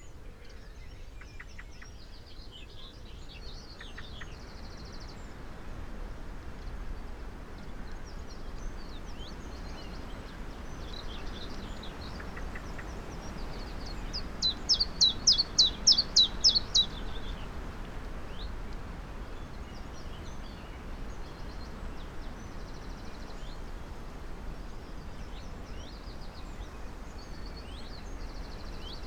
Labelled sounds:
Common Chiffchaff (Phylloscopus collybita)